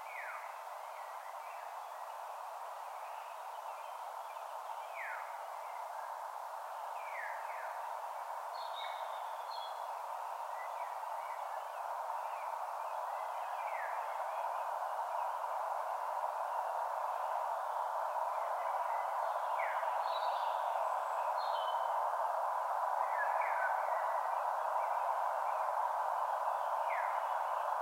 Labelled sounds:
Eurasian Golden Oriole (Oriolus oriolus)
- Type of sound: song